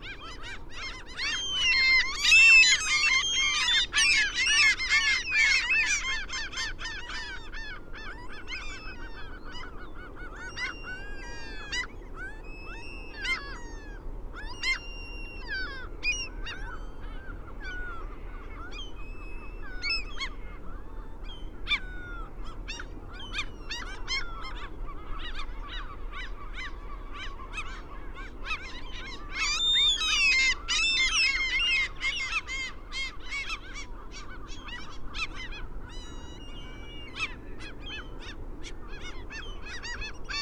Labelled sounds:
Common Gull (Larus canus)